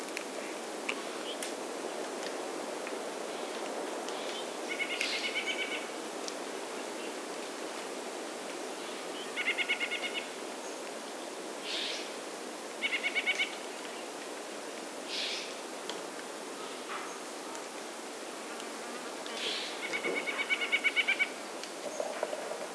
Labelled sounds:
White-breasted Nuthatch (Sitta carolinensis)
- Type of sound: call
- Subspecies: nelsoni
- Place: Wild Cow Campground, Hualapai Mtns, Mohave County, Arizona, United States
- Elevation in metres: 1900
- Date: 2015-09-06 09:45
- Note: Calling in mixed Ponderosa Pine and oak habitat. High pass filter ran and amplified